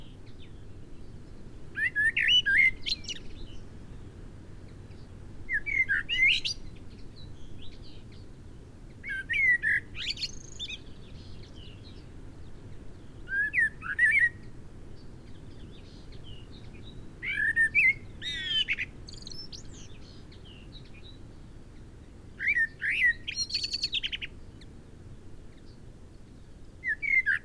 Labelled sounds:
Common Blackbird (Turdus merula)
- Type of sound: song
- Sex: male
- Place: Ryedale District (near Helperthorpe), North Yorkshire, England, United Kingdom
- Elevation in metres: 80
- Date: 2014-04-20 07:07